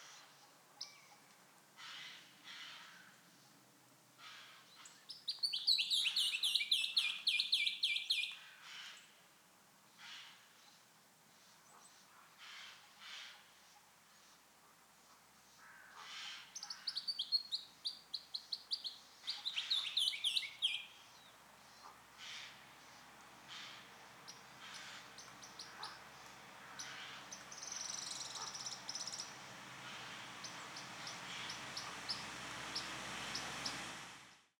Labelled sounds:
Western Rock Nuthatch (Sitta neumayer)